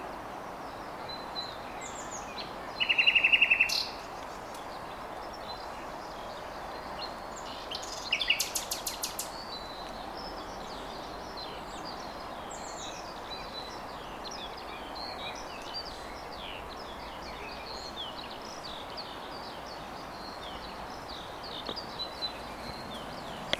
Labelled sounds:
Common Nightingale (Luscinia megarhynchos)
- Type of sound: song